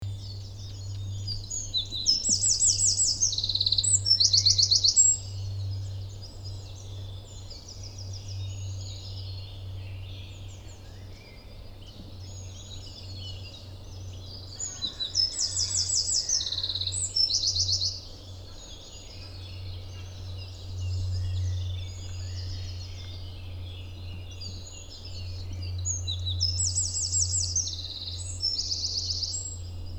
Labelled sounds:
Eurasian Wren (Troglodytes troglodytes)
- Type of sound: song
- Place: Freyming-Merlebach, Moselle, Alsace-Champagne-Ardenne-Lorraine, France
- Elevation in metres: 280
- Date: 2016-04-14 08:00